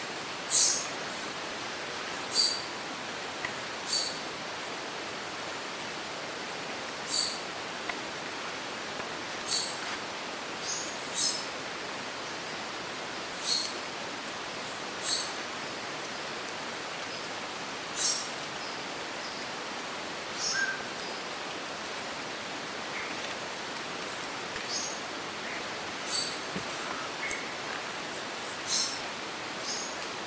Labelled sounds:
Black-cheeked Gnateater (Conopophaga melanops)
- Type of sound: call
- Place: Santo Amaro da Imperatriz, Hotel Plaza SPA, Santa Catarina, Brazil
- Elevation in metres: 220
- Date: 2022-05-12 7:50